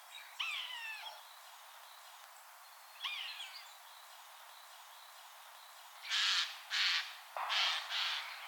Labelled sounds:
Eurasian Jay (Garrulus glandarius)
- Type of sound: call, imitation
- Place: Saint-Georges-d'Oléron, Charente-Maritime, Aquitaine Limousin Poitou-Charentes, France
- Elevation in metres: 0
- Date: 2020-10-10 12:00